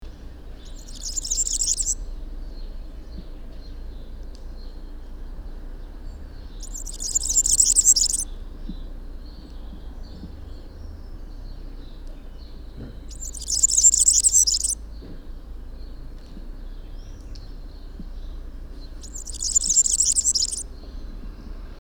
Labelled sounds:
European Serin (Serinus serinus)
- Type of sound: song
- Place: Saint-Bauzille-de-Putois, Hérault, Languedoc-Roussillon Midi-Pyrénées, France
- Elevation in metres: 260
- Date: 2016-05-11 15:00
- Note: Recorded with Tascam DR05 and amplified parabole Wildtronics, mono model - Normaliszed with Audacity - Habitat : garrigue with trees in urban site (Grotte des Demoiselles)